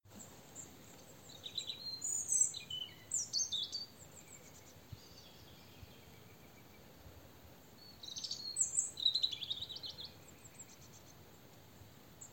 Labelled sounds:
European Robin (Erithacus rubecula)
- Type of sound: song
- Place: Soto del Real - Reserva de la biosfera Cuencas altas de los ríos Manzanares, Lozoya y Guadarrama, Spain
- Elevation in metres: 1000
- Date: 2020-03-07 17:24
- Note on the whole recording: Grabación amplificada